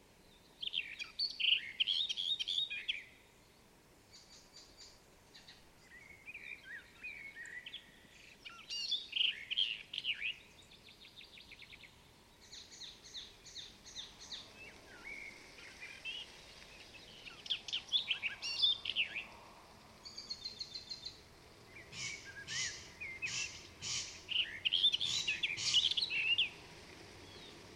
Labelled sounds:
Barred Warbler (Curruca nisoria)
- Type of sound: song